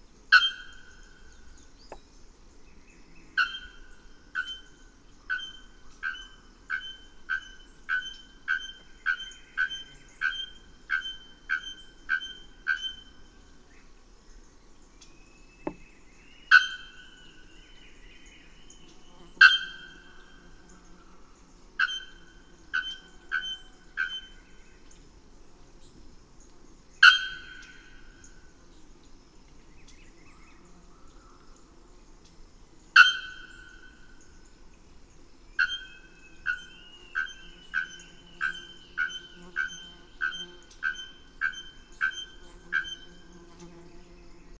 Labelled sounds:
Bare-throated Bellbird (Procnias nudicollis)
- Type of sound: song